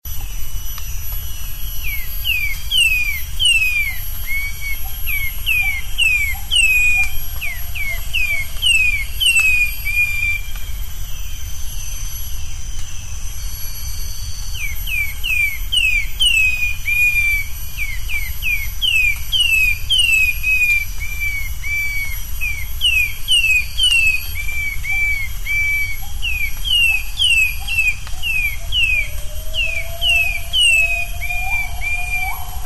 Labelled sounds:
Short-tailed Babbler (Pellorneum malaccense)
- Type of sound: song (female?)
- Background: Bornean Gibbon (Hylobates muelleri)
- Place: Sungai Wain Protection Forest, East Kalimantan, Borneo, Indonesia
- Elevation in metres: 50
- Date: 2005-05-02
- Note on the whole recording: Early morning. Primary forest in unburned part. A very inquisitive bird, approaching the observers at close distance. Part of a flock